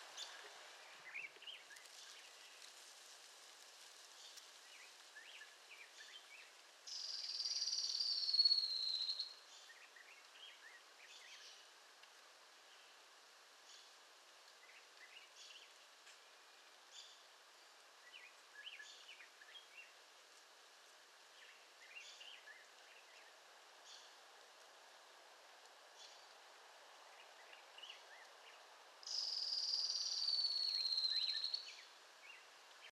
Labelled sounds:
White-striped Woodcreeper (Lepidocolaptes leucogaster)
- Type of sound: song